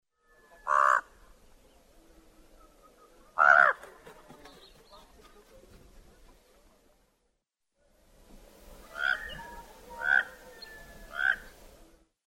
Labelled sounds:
Fan-tailed Raven (Corvus rhipidurus)
- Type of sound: call
- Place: Jemma Escarpment, Ethiopia
- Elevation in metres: 2350
- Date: 2011-01-30 07:00
- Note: Two fragments. Also some wingbeats